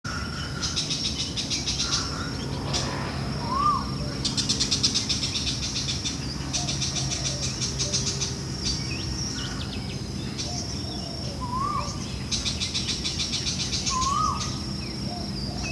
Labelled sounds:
Brown Shrike (Lanius cristatus)
- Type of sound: call
- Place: Tambon Sai Ma, Amphoe Mueang Nonthaburi, Chang Wat Nonthaburi, Thailand
- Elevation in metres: 10
- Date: 2018-01-15 08:30